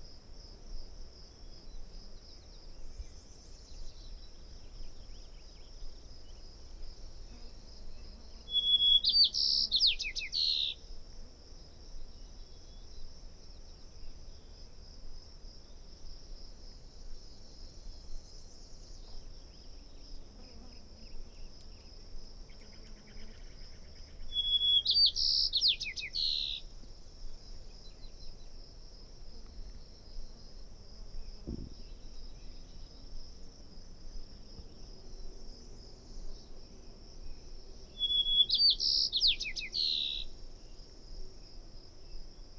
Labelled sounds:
White-crowned Sparrow (Zonotrichia leucophrys)
- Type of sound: song